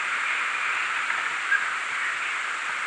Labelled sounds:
Taita Thrush (Turdus helleri)
- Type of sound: call
- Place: Wumingu (near Wundanyi), Wundanyi, Taita-Taveta County, Kenya
- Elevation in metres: 1800
- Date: 2022-04-20 06:00
- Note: single quiet call of a bird seen in semi-dark at dawn in Ngangao Forest, Taita Hills